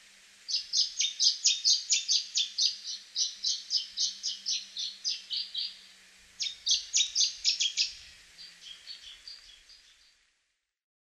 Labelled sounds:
Canary Islands Chiffchaff (Phylloscopus canariensis)
- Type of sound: song